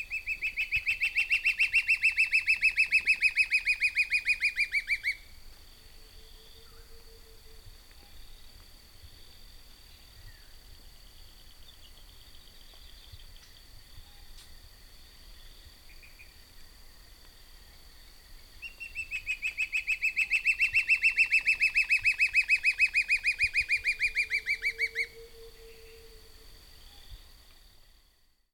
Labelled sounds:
Planalto Woodcreeper (Dendrocolaptes platyrostris)
- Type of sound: song